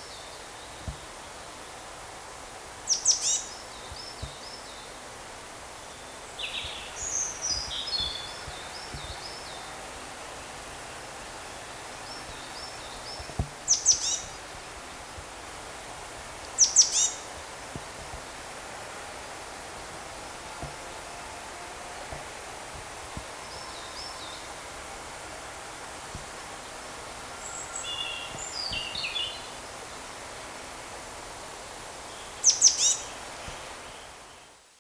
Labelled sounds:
Marsh Tit (Poecile palustris)
- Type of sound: call